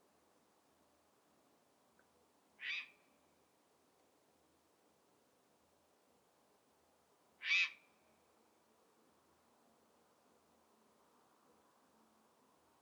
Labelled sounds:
Grey Heron (Ardea cinerea)
- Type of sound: flight call